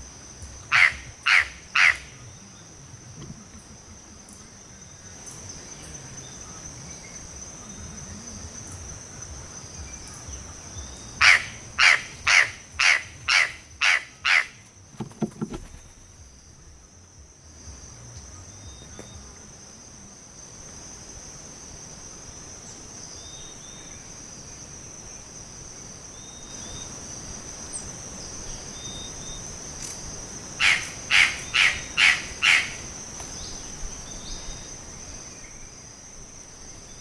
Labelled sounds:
Purplish Jay (Cyanocorax cyanomelas)
- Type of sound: call